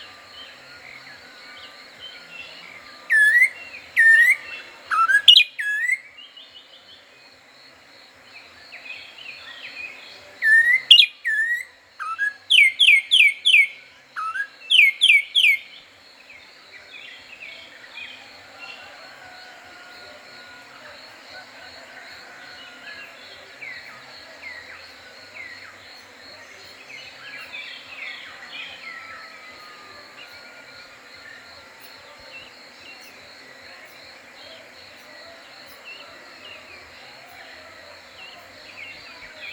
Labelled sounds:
Spotted Palm Thrush (Cichladusa guttata)
- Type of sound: song